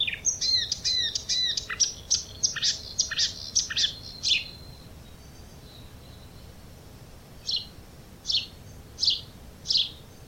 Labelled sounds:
Marsh Warbler (Acrocephalus palustris)
- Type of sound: song